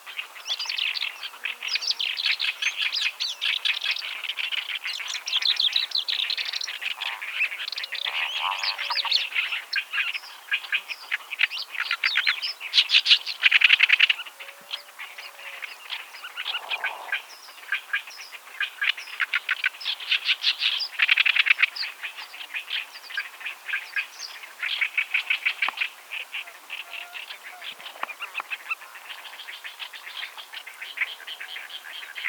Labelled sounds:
Paddyfield Warbler (Acrocephalus agricola)
- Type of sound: song